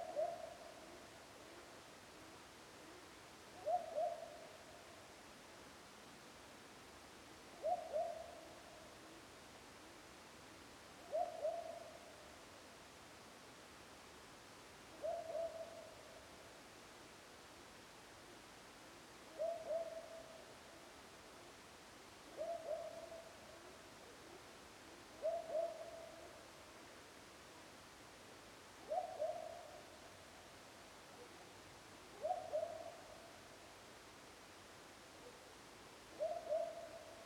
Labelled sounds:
Barking Owl (Ninox connivens)
- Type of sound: song